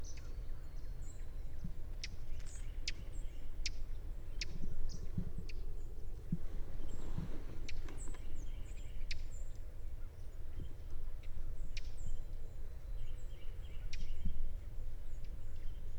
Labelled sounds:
Red Fox Sparrow (Passerella iliaca)
- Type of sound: call
- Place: Oxford, Lafayette County, Mississippi, United States
- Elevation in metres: 90
- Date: 2014-11-21 06:30